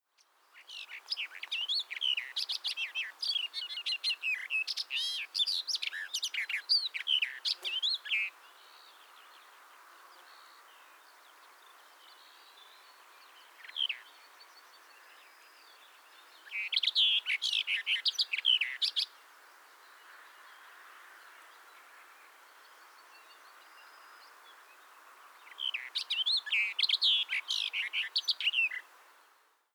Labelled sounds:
Barred Warbler (Curruca nisoria)
- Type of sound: song
- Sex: male
- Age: adult
- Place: Tychy Wygorzele Rymarska I (near Tychy), Tychy, śląskie, Poland
- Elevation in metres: 240
- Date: 2020-05-16 11:32
- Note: A wet meadow with bushes near the forest, high pass filter 1500 Hz 6 dB, ZOOM H1n